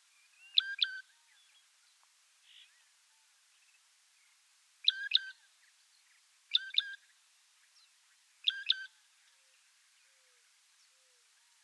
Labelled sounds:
Loggerhead Shrike (Lanius ludovicianus)
- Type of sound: song